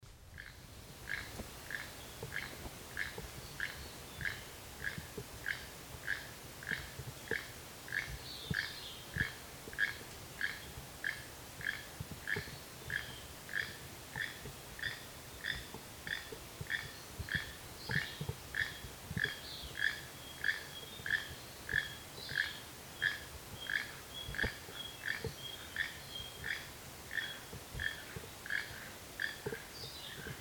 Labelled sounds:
Keel-billed Toucan (Ramphastos sulfuratus)
- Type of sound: call
- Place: Cerro Musun, Nicaragua
- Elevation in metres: 1150
- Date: 2011-03-26